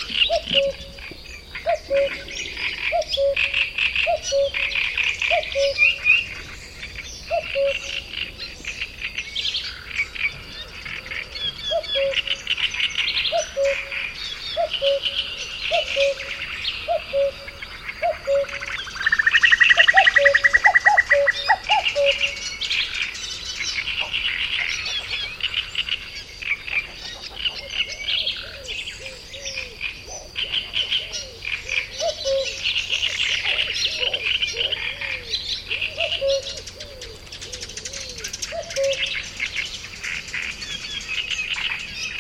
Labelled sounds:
Common Cuckoo (Cuculus canorus)
- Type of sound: call